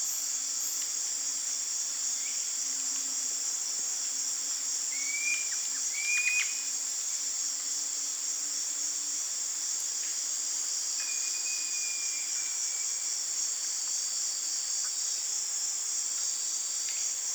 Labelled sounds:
Yellow-billed Jacamar (Galbula albirostris)